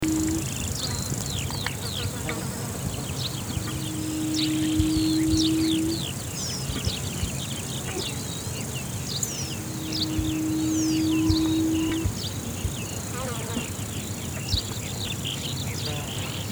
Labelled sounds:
Yellow-legged Buttonquail (Turnix tanki)
- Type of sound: song
- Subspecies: blanfordii
- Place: Inner Mongolia, Tumuji NNR (area 1), China
- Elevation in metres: 190
- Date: 2012-07-09 07:00
- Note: This bird was not seen but the vocalisation sounds just like other buttonquails. It is the only buttonquail in this part of Asia (as far as we know). So Identification is based solely on the type of sound. I sent this recording to Craig Robson to ask his opinion, and his opinion was the same as mine - that this can't be anything else